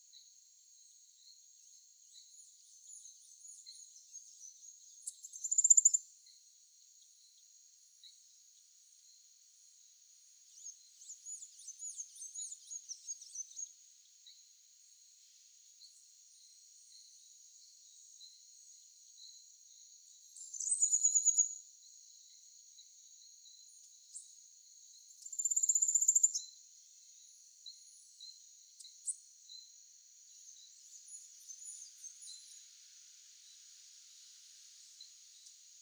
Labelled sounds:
Slate-colored Seedeater (Sporophila schistacea)